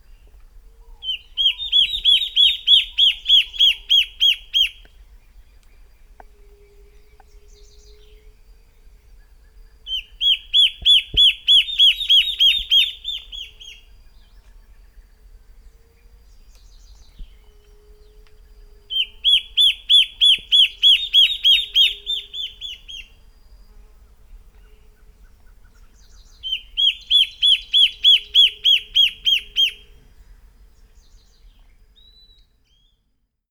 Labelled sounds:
Slender Antbird (Rhopornis ardesiacus)
- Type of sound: song